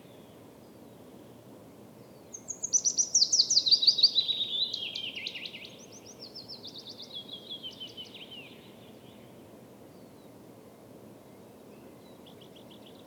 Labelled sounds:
Willow Warbler (Phylloscopus trochilus)
- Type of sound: song